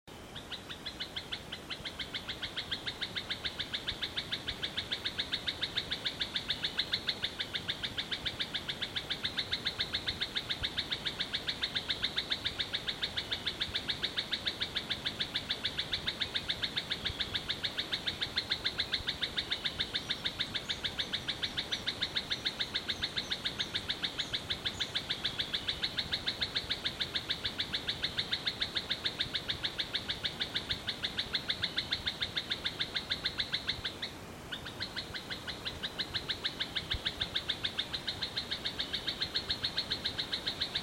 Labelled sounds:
Merida Tapaculo (Scytalopus meridanus)
- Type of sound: song
- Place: 10 km SE La Azulita, Merida, Venezuela
- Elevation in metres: 2300
- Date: 1985-02-18
- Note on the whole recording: Middle segment of sequence running for 2' 36"